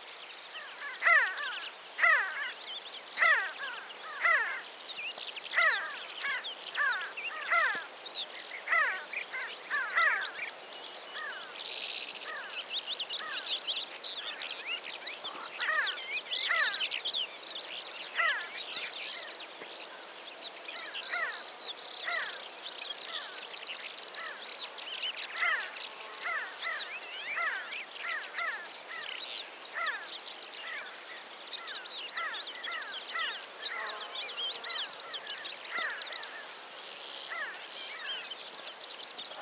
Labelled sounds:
Pin-tailed Sandgrouse (Pterocles alchata)